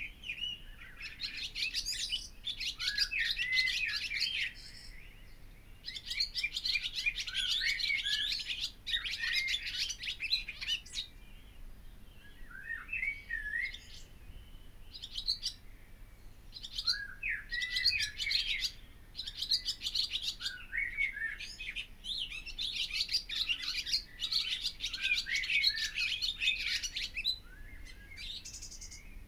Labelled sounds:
Barn Swallow (Hirundo rustica)
- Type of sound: song